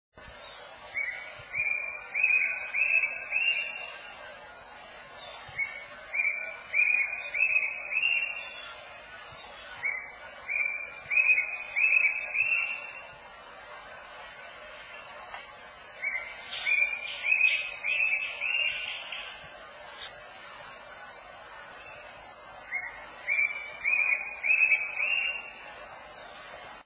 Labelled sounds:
Bright-rumped Attila (Attila spadiceus)
- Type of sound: song
- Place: Reserca Adolpho Ducke, Manaus, State of Amazonas, Brazil
- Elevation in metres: 110
- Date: 2002-08-24 06:00
- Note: Dawn song of one bird perched in treetop